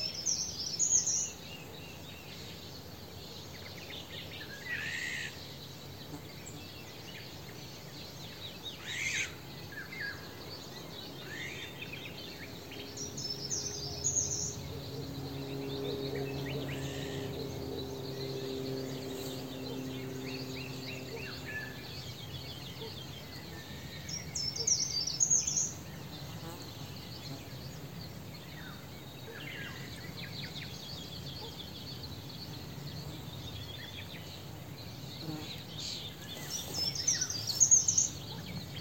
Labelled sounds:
Short-toed Treecreeper (Certhia brachydactyla)
- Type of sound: song